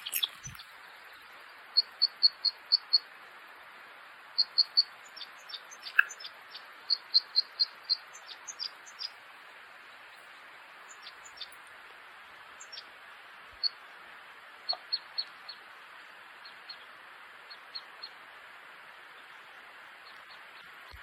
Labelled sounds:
Red Crossbill (Loxia curvirostra)
- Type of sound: call, song
- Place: Dugway, Tooele County, Utah, United States
- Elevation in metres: 2200
- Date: 2021-07-11 07:30